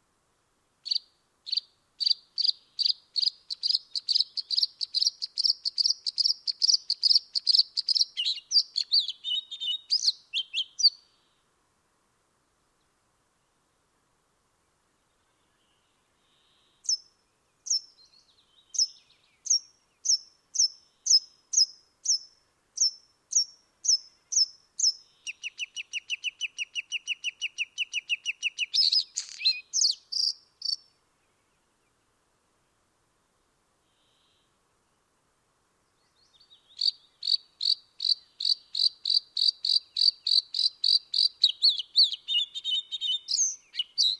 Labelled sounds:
Bluethroat (Luscinia svecica)
- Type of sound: song